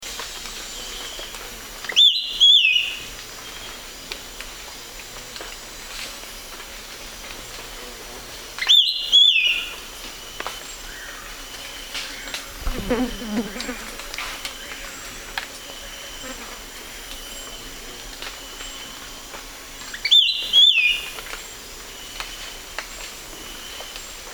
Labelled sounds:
Ringed Antpipit (Corythopis torquatus)
- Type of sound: song
- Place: Dekma, Santa Cruz, Bolivia
- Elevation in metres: 220
- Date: 2019-12-16 07:15
- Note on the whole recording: The bird did not change its song after using its own playback